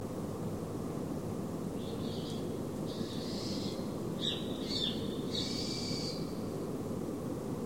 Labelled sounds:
Little Owl (Athene noctua)
- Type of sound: call
- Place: Driel, Overbetuwe, Gelderland, Netherlands
- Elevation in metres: 10
- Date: 2019-09-04 00:15